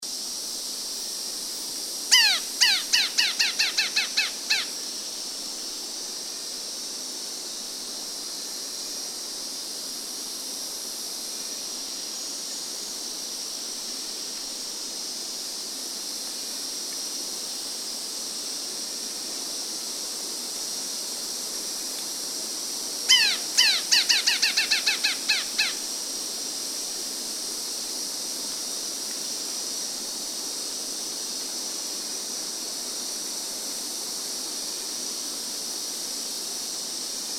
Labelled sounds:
Grey-hooded Flycatcher (Mionectes rufiventris)
- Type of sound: song
- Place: Conceicao do Castelo. Fazenda Pindobas IV, Brazil
- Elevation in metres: 1200
- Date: 2001-01-28 09:43
- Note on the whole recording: upland humid forest - same bird as recorded in XC81618